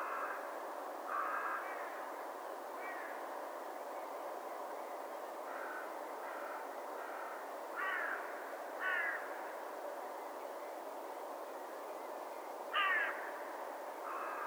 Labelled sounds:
Carrion Crow (Corvus corone)
- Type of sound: call